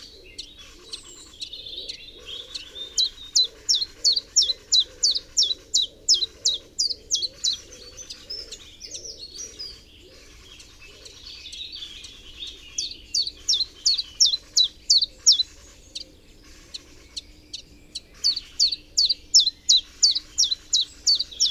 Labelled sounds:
Common Chiffchaff (Phylloscopus collybita)
- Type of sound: song